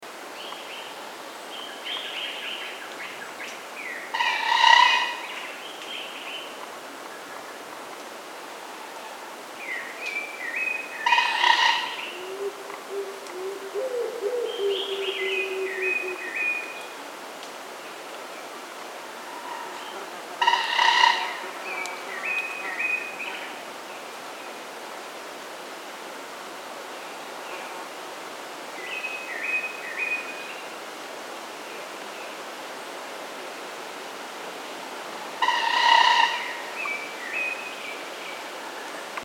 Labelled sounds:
African Broadbill (Smithornis capensis)
- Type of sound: song
- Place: Uswun Unga Scarp Fores Nat Forest Reserve, above Uluti, Udzungwa Mts., Tanzania
- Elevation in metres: 1500
- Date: 2017-10-03 15:47